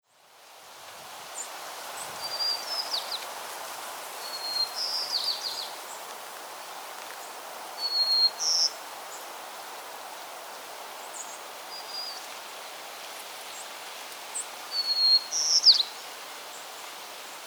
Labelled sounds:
White-crowned Sparrow (Zonotrichia leucophrys)
- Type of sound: song
- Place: Moraga, Contra Costa County, California, United States
- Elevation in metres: 140
- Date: 2021-09-29 16:00